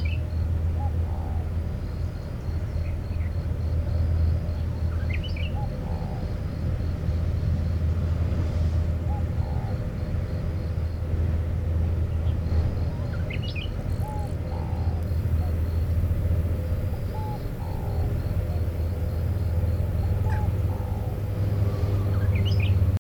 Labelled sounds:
Manchurian Bush Warbler (Horornis canturians)
- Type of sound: song